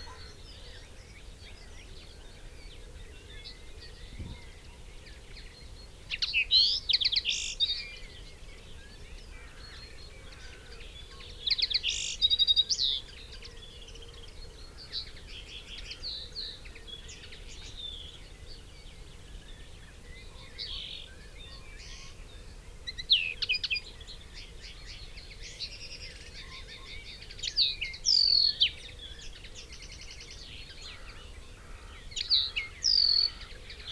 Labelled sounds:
Common Linnet (Linaria cannabina)